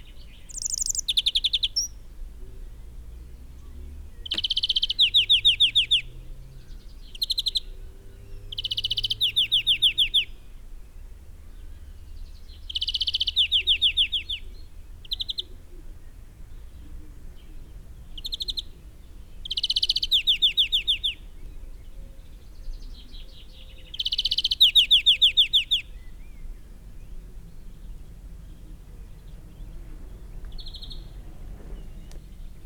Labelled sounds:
European Greenfinch (Chloris chloris)
- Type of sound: song